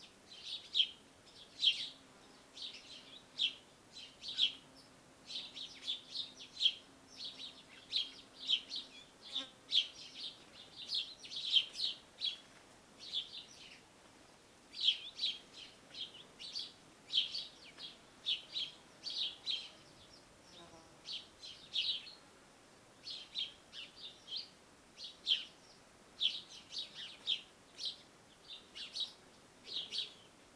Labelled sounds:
House Sparrow (Passer domesticus)
- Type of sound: call